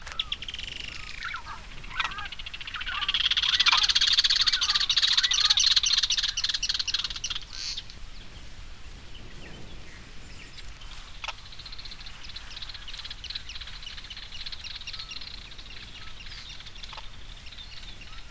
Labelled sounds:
Curve-billed Reedhaunter (Limnornis curvirostris)
- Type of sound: interaction calls
- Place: Taim area, Rio Grande do Sul, Brazil
- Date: 2005-08-07 10:00
- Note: ID certainty 100%. (Archiv. tape 381 side B track 26 seq. A)